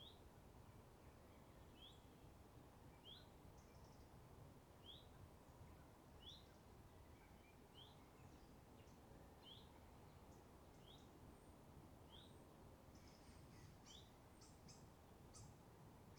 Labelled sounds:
Common Chiffchaff (Phylloscopus collybita)